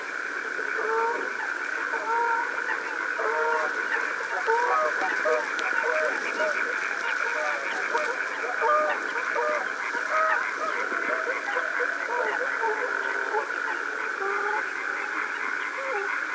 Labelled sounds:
Canada Goose (Branta canadensis)
- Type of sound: call
- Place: Mézières-en-Brenne, Indre, Centre-Val de Loire, France
- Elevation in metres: 110
- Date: 2021-04-10 21:36